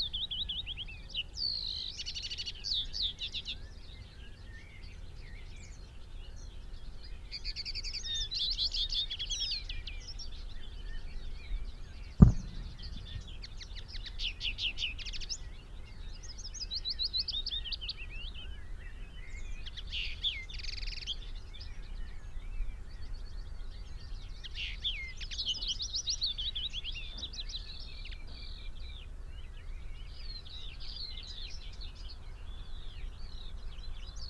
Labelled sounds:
Willow Warbler (Phylloscopus trochilus)
- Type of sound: song